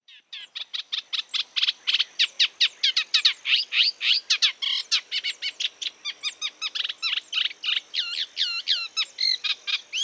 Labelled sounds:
Eurasian Reed Warbler (Acrocephalus scirpaceus)
- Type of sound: song
- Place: Arles, Bouches-du-Rhône, Provence-Alpes-Côte d'Azur, France
- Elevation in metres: 0
- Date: 2020-06-03 07:30
- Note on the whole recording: MixPre 3 II / SennheiserME66-K6 ; High Pass Filter 800Hz 6db